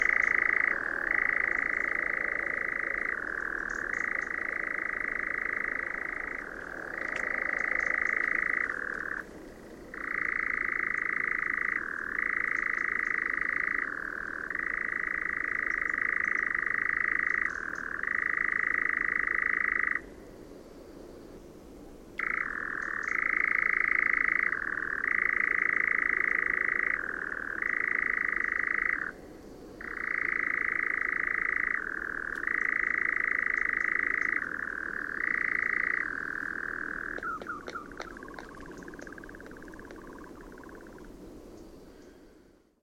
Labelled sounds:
European Nightjar (Caprimulgus europaeus)
- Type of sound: song
- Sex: male
- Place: Perros-Guirec, Cotes-d'Armor, Brittany, France
- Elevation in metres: 50
- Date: 2013-07-26 06:00